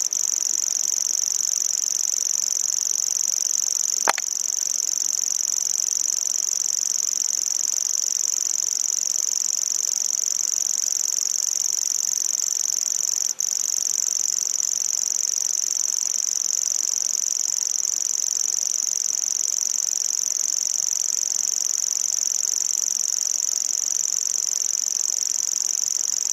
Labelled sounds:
Common Grasshopper Warbler (Locustella naevia)
- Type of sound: song